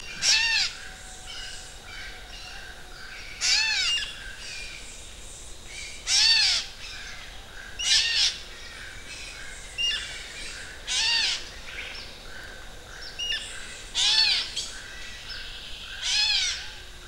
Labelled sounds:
Grey Catbird (Dumetella carolinensis)
- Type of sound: call
- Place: Bonampak, Chiapas, Mexico
- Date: 2003-04-11 09:30
- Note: ID certainty 100%. (Archiv. tape 164 side A track 20 seq. B)